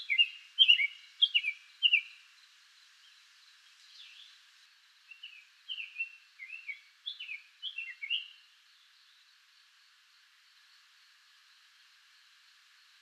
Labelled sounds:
Summer Tanager (Piranga rubra)
- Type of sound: song